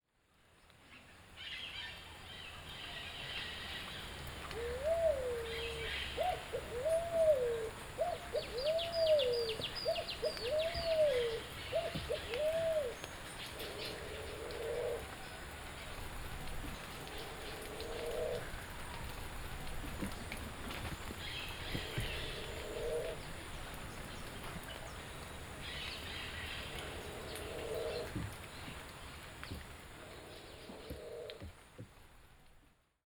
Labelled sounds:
Pale-vented Pigeon (Patagioenas cayennensis)
- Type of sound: call, song
- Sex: male
- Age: adult
- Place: Snowy Cotinga House, Changuinola, Provincia de Bocas del Toro, Panama
- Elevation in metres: 40
- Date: 2023-12-14 08:10